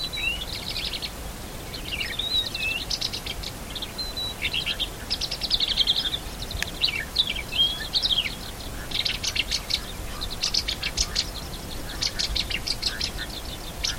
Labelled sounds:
Melodious Lark (Mirafra cheniana)
- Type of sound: song
- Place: Inxuba Yethemba Local Municipality, Stormberg District, Eastern Cape, South Africa
- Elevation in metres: 1300
- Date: 2020-12-18 07:00